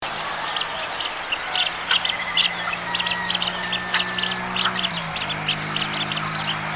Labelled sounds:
Blue-winged Teal (Spatula discors)
- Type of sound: call
- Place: Bahía Matanchén, San Blas, Nayarit, Mexico
- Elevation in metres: 0
- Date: 2015-04-07 18:06